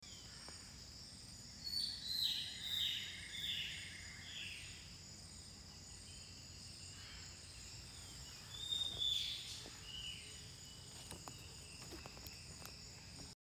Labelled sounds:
Reddish-winged Bare-eye (Phlegopsis erythroptera)
- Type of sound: duet, song
- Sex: female, male
- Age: adult
- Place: Mitú Cachivera, Colombia
- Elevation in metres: 200
- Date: 2021-02-20 08:00
- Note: Pareja de individuos forrajeando en el sotobosque cercano a caño de agua negra en bosque tropical húmedo de terra firme. Siguiendo a una bandada de otros hormigueros (Rhegmatorhina cristata, Gymnopithys leucaspis y Pithys albifrons) pero no formando parte de esta. Observados y fotografiados